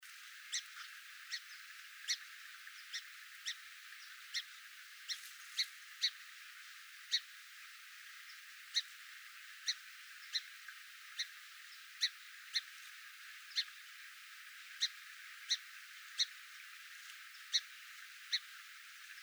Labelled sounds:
Song Sparrow (Melospiza melodia)
- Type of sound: call
- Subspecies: fallax
- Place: San Bernardino National Wildlife Refuge, Cochise County, Arizona, United States
- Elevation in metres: 1100
- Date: 2011-11-01 07:22